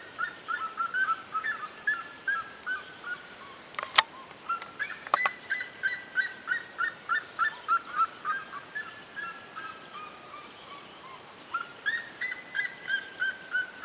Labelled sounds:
Guira Tanager (Hemithraupis guira)
- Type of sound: song
- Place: Caiapônia, Goiás, Brazil
- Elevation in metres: 700
- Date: 2011-11-17 06:30